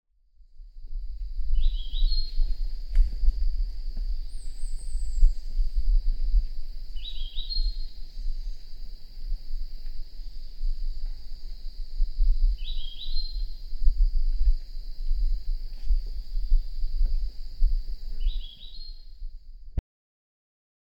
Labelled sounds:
Citrine Canary-flycatcher (Culicicapa helianthea)
- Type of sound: song
- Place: Kulisusu Utara, Kabupaten Buton Utara, Sulawesi Tenggara, Indonesia
- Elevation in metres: 400
- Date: 2016-07-07 07:30